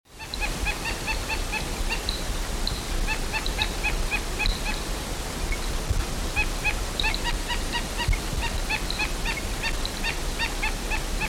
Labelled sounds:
Grey-breasted Mountain Toucan (Andigena hypoglauca)
- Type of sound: song
- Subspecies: hypoglauca
- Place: Área La Ceja/Toche, Colombia
- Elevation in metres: 2800
- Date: 1998-06-09